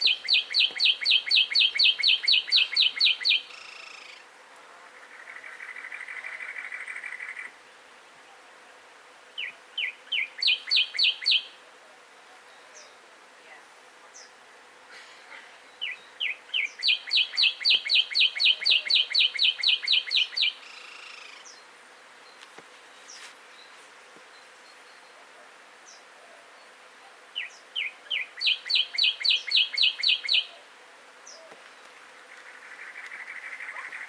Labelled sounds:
Northern Cardinal (Cardinalis cardinalis)
- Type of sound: song